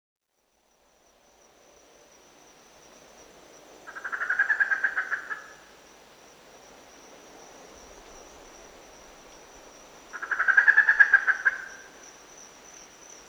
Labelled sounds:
Germain's Peacock-Pheasant (Polyplectron germaini)
- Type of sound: song
- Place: Seima Biodiversity Conservation Area, Cambodia
- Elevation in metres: 400